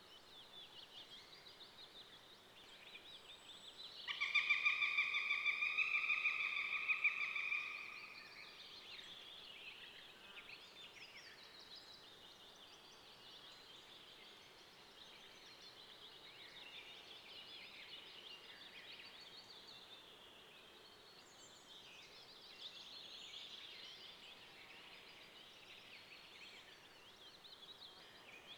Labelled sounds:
Northern Goshawk (Accipiter gentilis)
- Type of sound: call